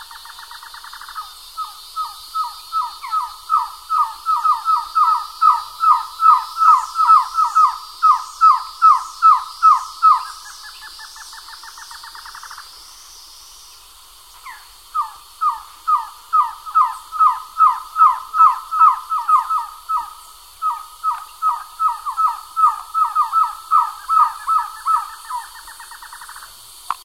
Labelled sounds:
Green-backed Trogon (Trogon viridis)
- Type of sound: song